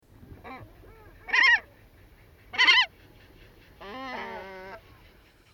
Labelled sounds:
Emperor Goose (Anser canagicus)
- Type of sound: call
- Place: Beringovsky Coast, Anadyrsky District, Chukotskiy, Russian Federation
- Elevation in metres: 20
- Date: 2019-06-18 06:30
- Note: small flock of 5 Emperor Geese flying by